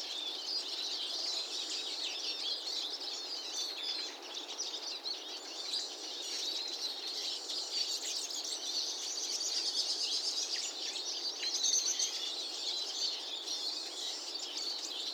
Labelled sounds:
Eurasian Siskin (Spinus spinus)